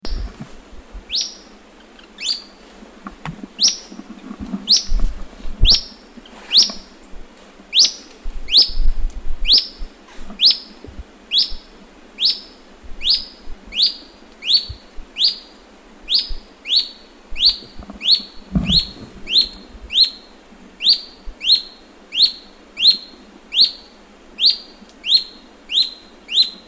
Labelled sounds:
Olivaceous Woodcreeper (Sittasomus griseicapillus)
- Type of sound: song
- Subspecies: sylviellus
- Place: Monte Alegre, Telêmaco Borba, Paraná, Brazil
- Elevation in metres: 850
- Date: 2011-07-21 07:00
- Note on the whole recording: FNJV 29922 - Casa da Floresta